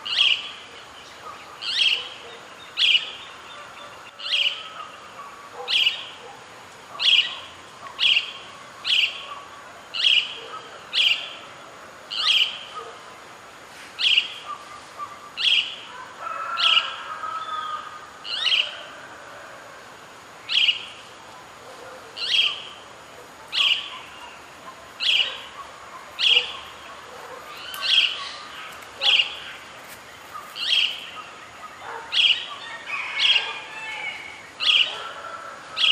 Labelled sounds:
Boat-billed Flycatcher (Megarynchus pitangua)